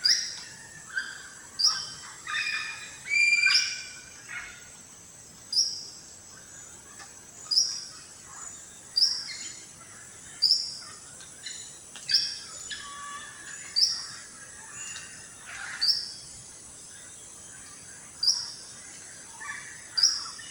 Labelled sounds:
Black-capped Pygmy Tyrant (Myiornis atricapillus)
- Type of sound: song